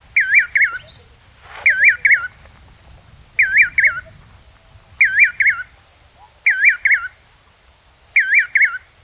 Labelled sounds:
Donaldson Smith's Nightjar (Caprimulgus donaldsoni)
- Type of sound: song
- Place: near Yabello, Ethiopia
- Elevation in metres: 1500
- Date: 2011-02-08 18:06